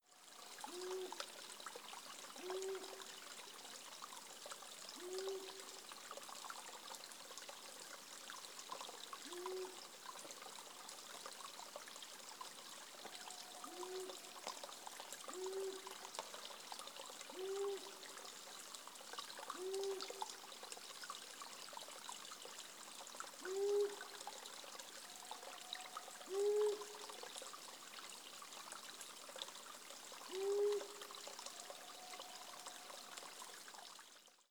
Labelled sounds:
Long-eared Owl (Asio otus)
- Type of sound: song
- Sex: male
- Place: Sainte-Colombe-sur-Guette, Aude, Occitanie, France
- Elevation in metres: 1200
- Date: 2021-02-27 19:00